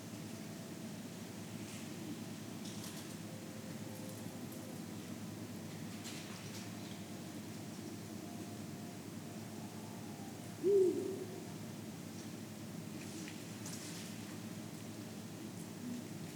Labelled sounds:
Eurasian Eagle-Owl (Bubo bubo)
- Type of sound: song